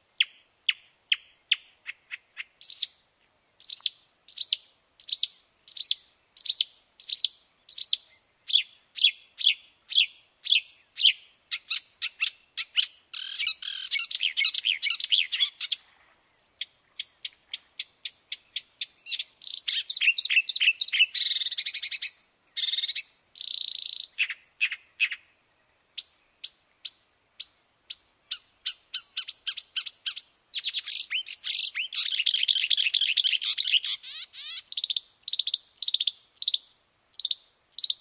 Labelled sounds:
Marsh Warbler (Acrocephalus palustris)